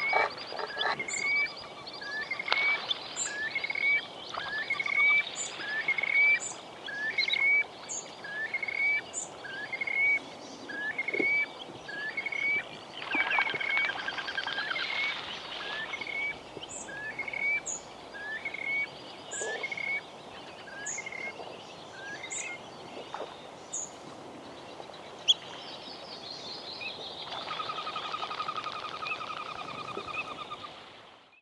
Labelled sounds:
Terek Sandpiper (Xenus cinereus)